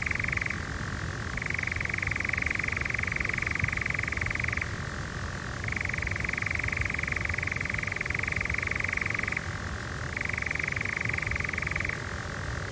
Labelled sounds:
European Nightjar (Caprimulgus europaeus)
- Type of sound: song